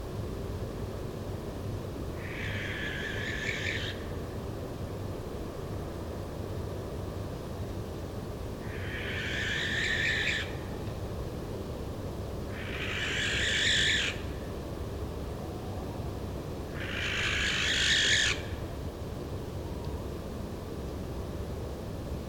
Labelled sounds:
Western Barn Owl (Tyto alba)
- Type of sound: call, flight call, nocturnal flight call
- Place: Arrondissement de Caen (near Feuguerolles-Bully), Calvados, Normandie, France
- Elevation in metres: 60
- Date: 2021-10-15 01:34